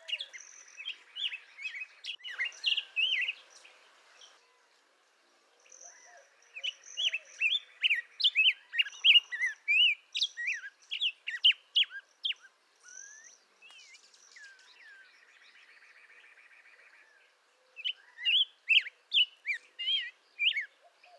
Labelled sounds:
Black-headed Grosbeak (Pheucticus melanocephalus)
- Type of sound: song